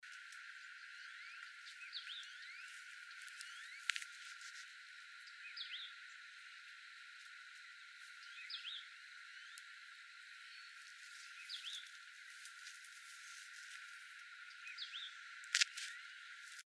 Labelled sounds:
White-eyed Vireo (Vireo griseus)
- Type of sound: call, song
- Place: Monterrey, Monterrey, Nuevo León, Mexico
- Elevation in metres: 500
- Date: 2018-03-18 08:30
- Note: the site was very complicated for a good observation, much vegetation grown to observe birds in the cause of the river, I managed to see some birds the size of a chipe where the audio was recorded